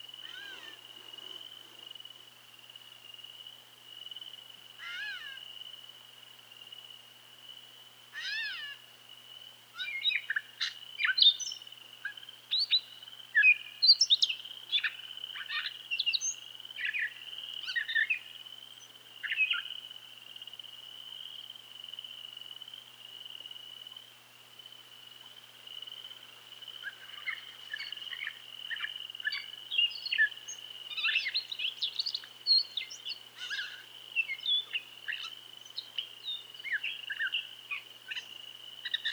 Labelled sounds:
Grey Catbird (Dumetella carolinensis)